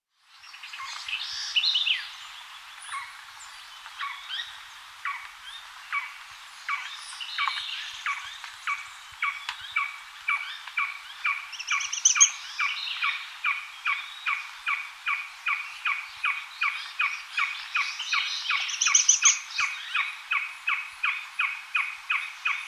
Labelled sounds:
Rufous-vented Tapaculo (Scytalopus femoralis)